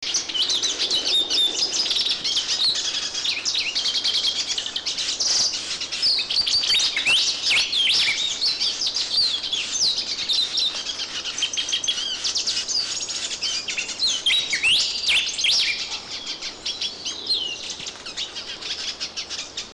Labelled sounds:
Hooded Siskin (Spinus magellanicus)
- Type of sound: song, song (in fighting)
- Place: Tambomachay - near Cusco city, Peru
- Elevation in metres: 3725
- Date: 2008-02-18 06:30